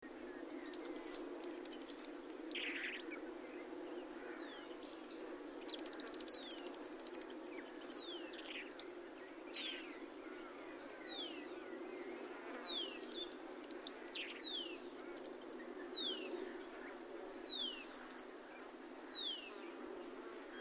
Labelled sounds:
Slender-billed Thornbill (Acanthiza iredalei)
- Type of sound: song
- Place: Port Gawler, SA, Australia
- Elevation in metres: 5
- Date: 2009-10-30